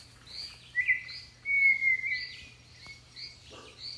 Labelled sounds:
Red-winged Tinamou (Rhynchotus rufescens)
- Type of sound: song
- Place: RPPN Oásis Araripe, Crato, Ceará, Brazil
- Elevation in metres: 650
- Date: 2021-12-14 15:28